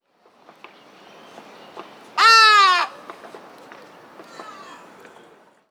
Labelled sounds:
Hadada Ibis (Bostrychia hagedash)
- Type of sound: call
- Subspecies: brevirostris
- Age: adult
- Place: Nyarutarama Lake, Kigali City, Rwanda
- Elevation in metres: 1400
- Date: 2023-07-23 09:30